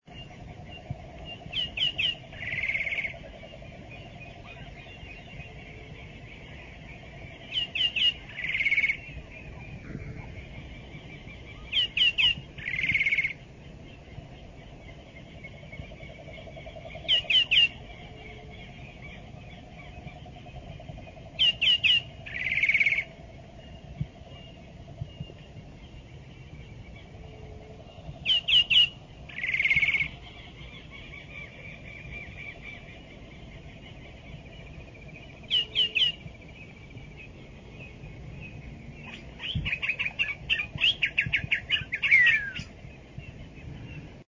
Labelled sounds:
Blue-grey Saltator (Saltator coerulescens)
- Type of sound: song
- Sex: female, male
- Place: Reserva El Cachapé, Chaco -26.54, -59.00 (60 km W from Resistencia), Argentina
- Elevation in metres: 50
- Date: 2000-10-17 07:00
- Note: Songs of a perched male saltator. At the end it was joined by a second saltator. Humid Chaco woodland near Riacho Quiá